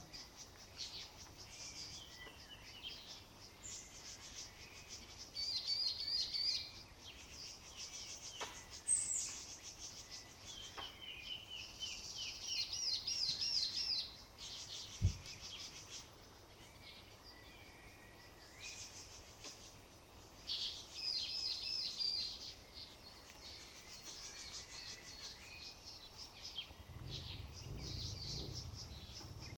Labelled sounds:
Sultan Tit (Melanochlora sultanea)